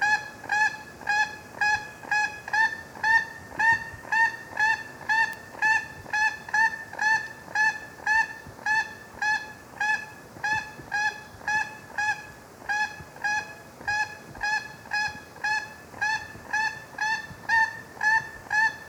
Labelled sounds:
Plate-billed Mountain Toucan (Andigena laminirostris)
- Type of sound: call